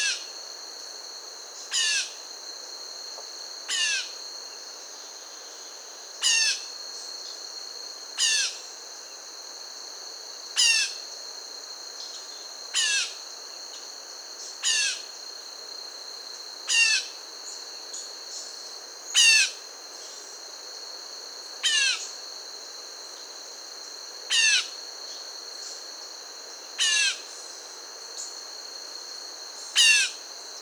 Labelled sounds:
Grey Catbird (Dumetella carolinensis)
- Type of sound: call